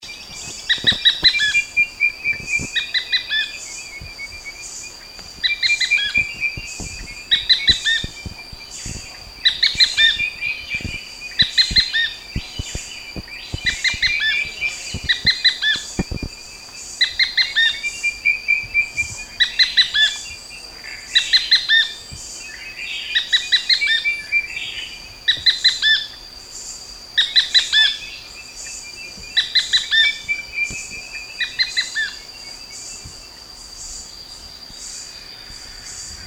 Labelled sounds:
Rusty-headed Spinetail (Synallaxis fuscorufa)
- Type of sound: song
- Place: above RNA El Dorado, Sierra de Santa Marta, Magdalena, Colombia
- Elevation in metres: 2600
- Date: 2013-09-11 12:00